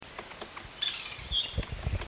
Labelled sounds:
White-naped Woodpecker (Chrysocolaptes festivus)
- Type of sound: call
- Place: Masinagudi, Tamil Nadu, India
- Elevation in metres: 950
- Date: 2010-01-25